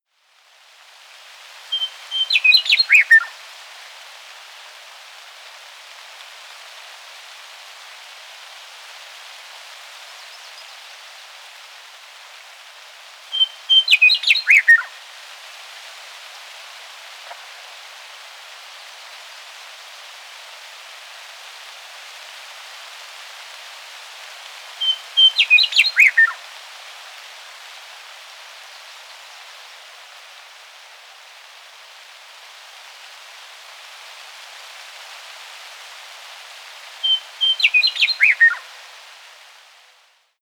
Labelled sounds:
Western Meadowlark (Sturnella neglecta)
- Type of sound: song
- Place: Porcupine Creek, 6 km E of St. Marie, Valley County, Montana, United States
- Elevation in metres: 750
- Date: 2015-06-21
- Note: Field Number: MT2015 JRS 15; same individual as XC500164; riparian forest edge